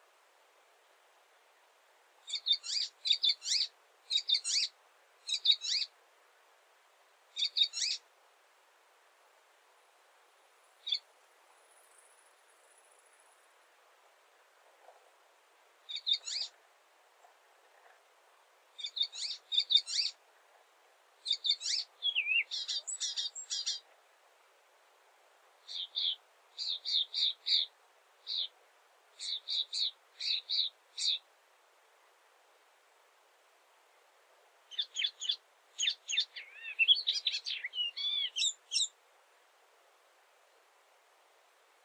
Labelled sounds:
Icterine Warbler (Hippolais icterina)
- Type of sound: song